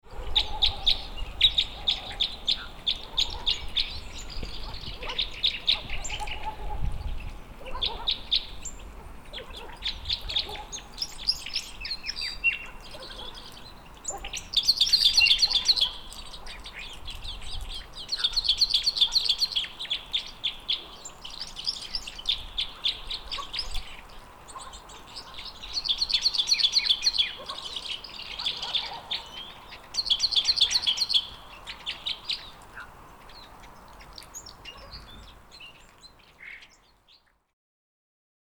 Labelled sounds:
Red Crossbill (Loxia curvirostra)
- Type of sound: flight call, song
- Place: Gmina Lipowiec Kościelny (near Cegielnia Lewicka), mławski, mazowieckie, Poland
- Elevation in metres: 160
- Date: 2014-02-14 12:00